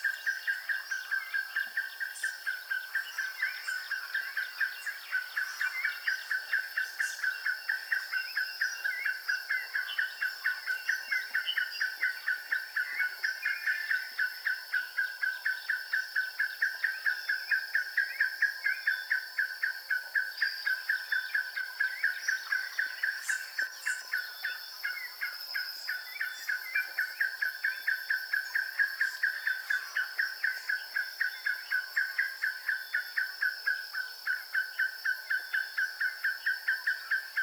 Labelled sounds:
Yellow-whiskered Greenbul (Eurillas latirostris)
- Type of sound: call